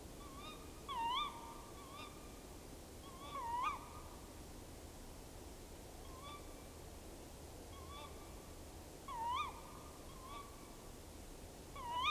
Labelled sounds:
Tawny Owl (Strix aluco)